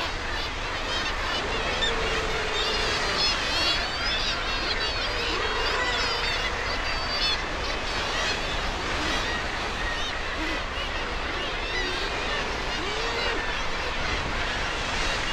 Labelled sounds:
Black-legged Kittiwake (Rissa tridactyla)